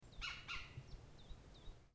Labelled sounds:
European Green Woodpecker (Picus viridis)
- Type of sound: alarm call
- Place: Gothenburg, Öckerö, Västra Götalands län, Sweden
- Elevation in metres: 10
- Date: 2015-04-21 16:00